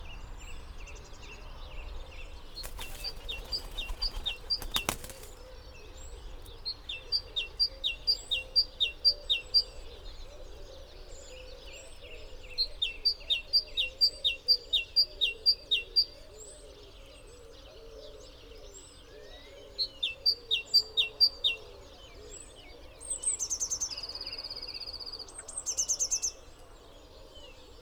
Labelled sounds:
Great Tit (Parus major)
- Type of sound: song
- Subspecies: newtoni
- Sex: male
- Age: adult
- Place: Ryedale District, (near Helperthorpe), North Yorkshire, England, United Kingdom
- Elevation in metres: 80
- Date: 2021-02-21 07:13
- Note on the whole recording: Great tit song ... dpa 4060s clipped to twigs to Zoom H5 ... taken from extended recording ... background noise